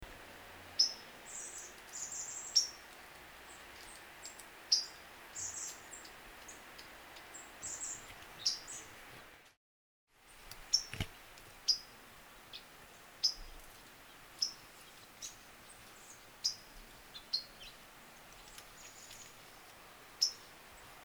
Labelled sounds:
Northern Waterthrush (Parkesia noveboracensis)
- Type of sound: call
- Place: Swan Lake, Victoria, B.C., Canada
- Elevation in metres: 10
- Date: 2019-08-20 09:15